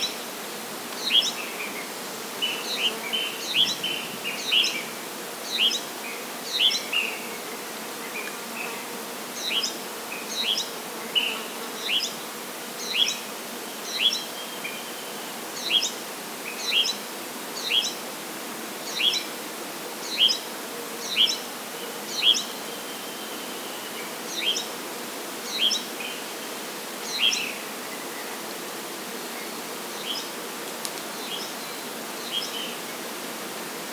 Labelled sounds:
Hutton's Vireo (Vireo huttoni)